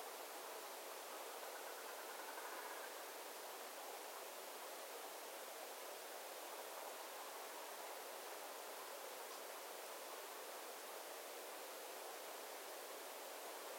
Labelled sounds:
Willow Ptarmigan (Lagopus lagopus)
- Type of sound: song